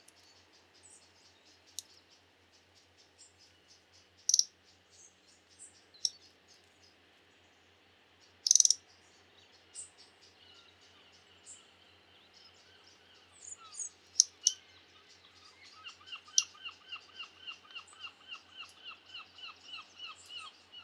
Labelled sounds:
Red-breasted Flycatcher (Ficedula parva)
- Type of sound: call